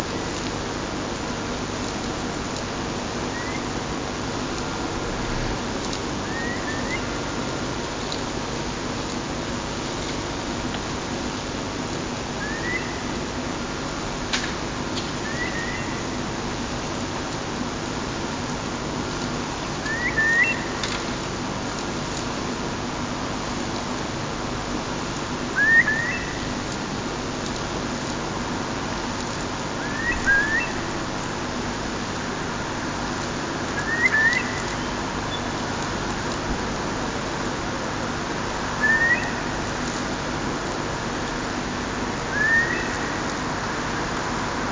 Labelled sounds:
Eurasian Curlew (Numenius arquata)
- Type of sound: nocturnal flight call
- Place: Great Britain (near Stirling), Stirling, Scotland, United Kingdom
- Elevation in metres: 20
- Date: 2020-04-19 00:04